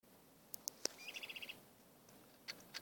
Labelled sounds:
Bran-colored Flycatcher (Myiophobus fasciatus)
- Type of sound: song
- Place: San José de Maipo (near Santiago), Cordillera Province, Santiago Metropolitan Region, Chile
- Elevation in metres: 2600
- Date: 2014-03-05 13:00